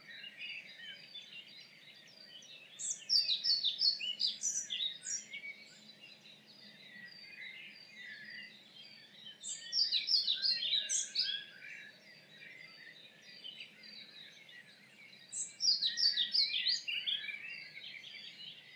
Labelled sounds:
European Pied Flycatcher (Ficedula hypoleuca)